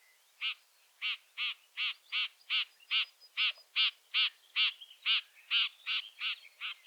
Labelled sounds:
Red-backed Shrike (Lanius collurio)
- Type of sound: alarm call
- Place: Birkenfeld (near Idar-Oberstein), Rheinland-Pfalz, Germany
- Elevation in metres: 300
- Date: 1996-05-19 07:43
- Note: Sony TCD-D7 + 40cm-parabola; bird in black thorn bush; wav: 48kHz, 16bit; mp3: 320kBps; Filter: HP 500Hz 24dB, NR12dB